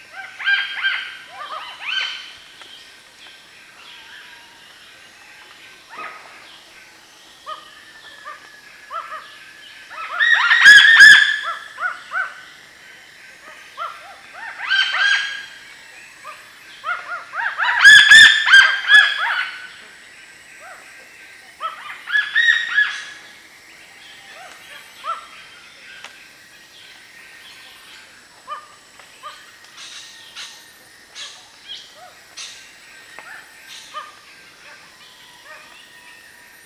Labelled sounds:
Bushy-crested Hornbill (Anorrhinus galeritus)
- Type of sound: call